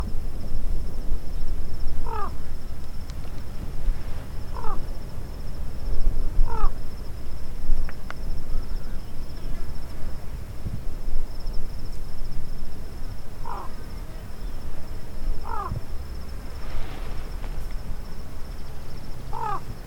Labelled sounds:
Fan-tailed Raven (Corvus rhipidurus)
- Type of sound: call
- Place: Ethio-German Park, Debre Libanos, Ethiopia
- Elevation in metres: 2400
- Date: 2019-11-10 12:30